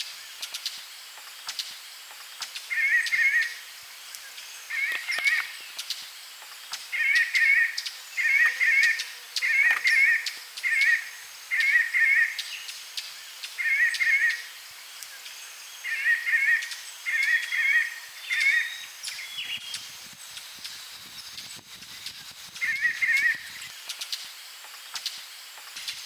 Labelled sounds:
Yellow-browed Camaroptera (Camaroptera superciliaris)
- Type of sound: call
- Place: Kakum NP (walkway), Ghana
- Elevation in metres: 220
- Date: 2018-04-25 09:30